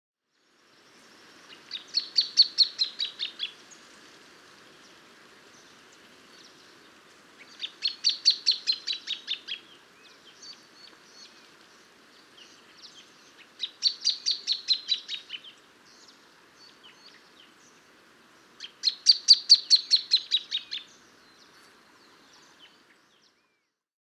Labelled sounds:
Spot-breasted Thornbird (Phacellodomus maculipectus)
- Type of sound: song
- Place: Potreros de Yala, Jujuy, Argentina
- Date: 2013-10-19 09:00